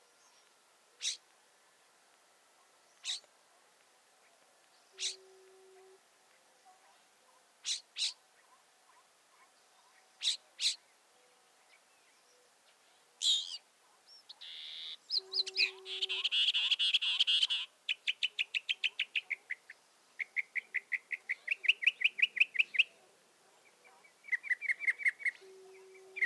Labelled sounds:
Northern Mockingbird (Mimus polyglottos)
- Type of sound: song